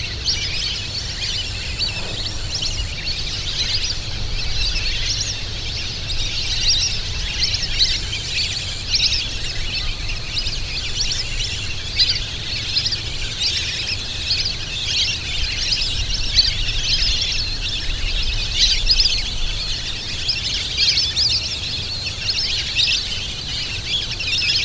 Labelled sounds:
Lesser Whistling Duck (Dendrocygna javanica)
- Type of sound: call